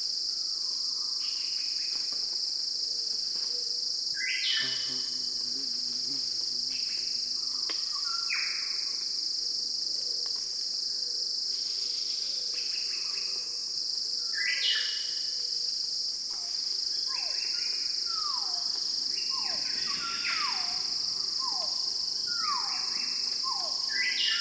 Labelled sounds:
New Guinea Friarbird (Philemon novaeguineae)
- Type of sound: song